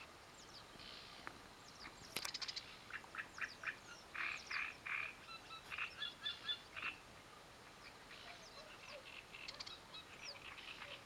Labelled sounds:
Great Reed Warbler (Acrocephalus arundinaceus)
- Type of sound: song